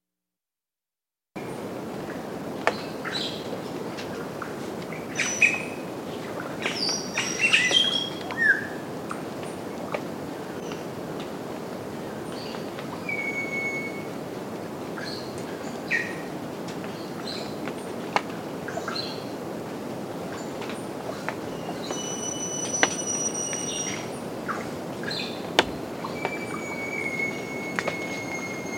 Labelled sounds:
Red-bellied Grackle (Hypopyrrhus pyrohypogaster)
- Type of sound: call, song
- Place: PNN Picachos, Guayabal, San vicente del Caguán, Caquetá, Colombia
- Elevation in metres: 1300
- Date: 1997-11-01